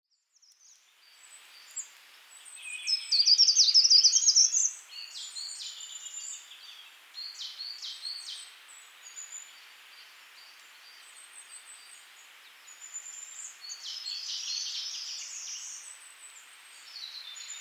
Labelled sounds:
Short-toed Treecreeper (Certhia brachydactyla)
- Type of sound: song
- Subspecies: mauritanica
- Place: Ifrane NP, Morocco
- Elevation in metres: 1750
- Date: 2014-03-12 8:00